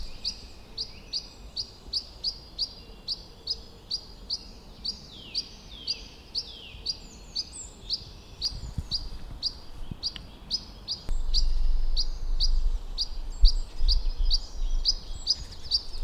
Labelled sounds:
European Pied Flycatcher (Ficedula hypoleuca)
- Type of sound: alarm call
- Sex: male
- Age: adult
- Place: Berlin, Spandau Forest, Germany
- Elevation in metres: 30
- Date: 2023-04-17 06:30